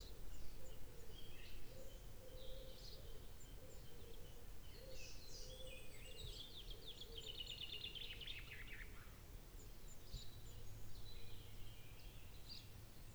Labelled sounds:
Common Wood Pigeon (Columba palumbus)
- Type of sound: song
- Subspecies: azorica
- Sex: male
- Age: adult
- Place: Pau Velho, Praia da Vitória, Azores, Portugal
- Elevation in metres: 440
- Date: 2023-07-03 19:51